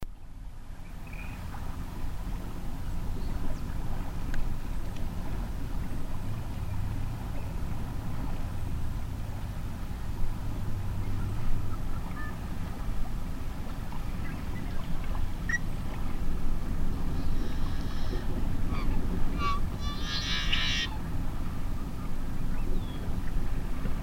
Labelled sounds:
Yellow-headed Blackbird (Xanthocephalus xanthocephalus)
- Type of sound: song
- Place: Hope Lake, Glacier County, Montana, United States
- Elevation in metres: 1200
- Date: 2016-05-15 14:36